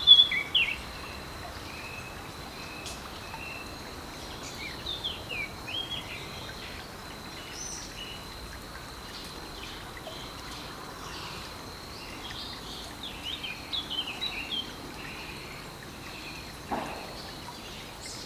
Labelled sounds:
Eurasian Blackcap (Sylvia atricapilla)